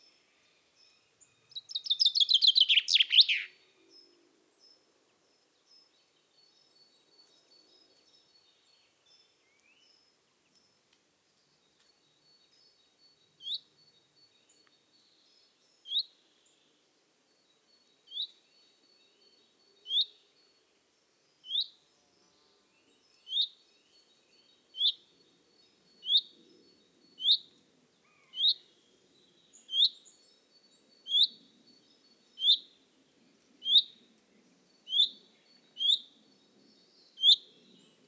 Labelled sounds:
Common Chaffinch (Fringilla coelebs)